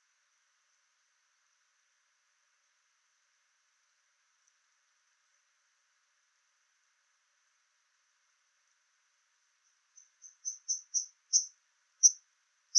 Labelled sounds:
White-throated Dipper (Cinclus cinclus)